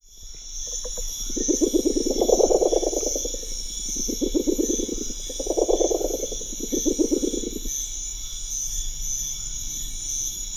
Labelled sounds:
Tawny-browed Owl (Pulsatrix koeniswaldiana)
- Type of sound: song
- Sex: female, male
- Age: adult
- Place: Cravolândia, Bahia, Brazil
- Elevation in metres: 600
- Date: 2020-02-04 20:00